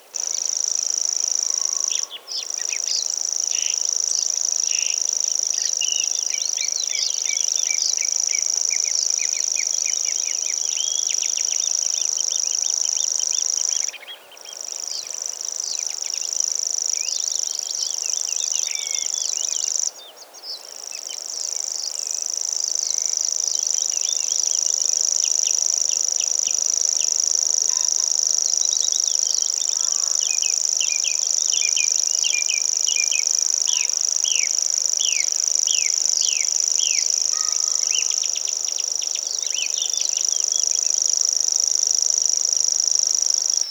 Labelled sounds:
Common Grasshopper Warbler (Locustella naevia)
- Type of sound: song
- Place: Schiermonnikoog, Schiermonnikoog, Friesland, Netherlands
- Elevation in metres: 0
- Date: 1982-05-12 20:00